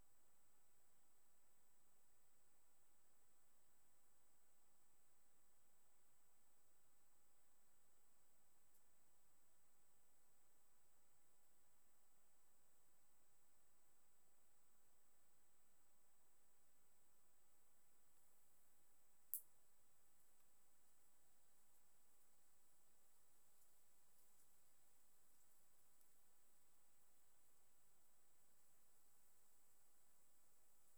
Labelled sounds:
Speckled Bush-cricket (Leptophyes punctatissima)
- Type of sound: calling song